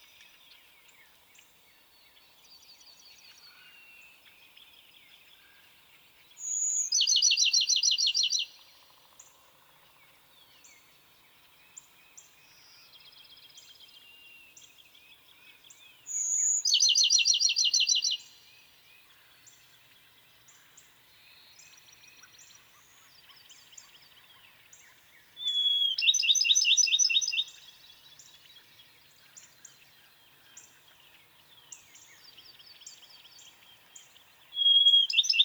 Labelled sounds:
Bachman's Sparrow (Peucaea aestivalis)
- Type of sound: song